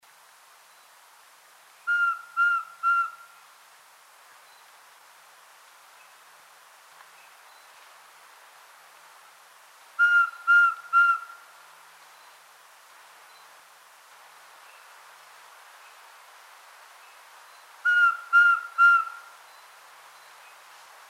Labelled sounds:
East Brazilian Pygmy Owl (Glaucidium minutissimum)
- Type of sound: song
- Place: Parque Estadual Intervales, Guapiara, São Paulo, Brazil
- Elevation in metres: 850
- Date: 2017-06-10 11:30